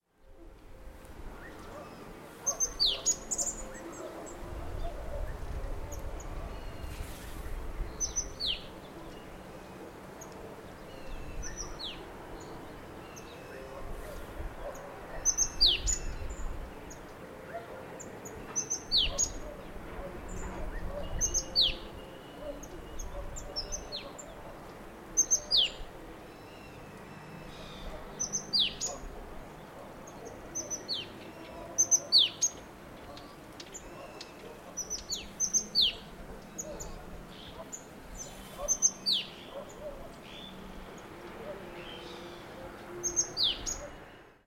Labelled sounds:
Himalayan Black-lored Tit (Machlolophus xanthogenys)
- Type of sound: call
- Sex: male
- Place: Sukha, Nainital, Uttarakhand, India
- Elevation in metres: 1500
- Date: 2017-01-02 07:00
- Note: Bird calling (singing?) as moving through roadside trees close to recorder